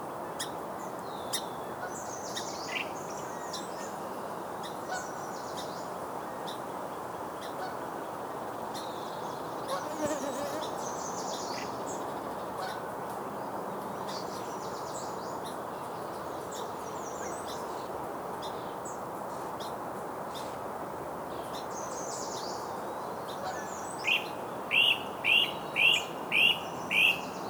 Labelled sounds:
Great Crested Flycatcher (Myiarchus crinitus)
- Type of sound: song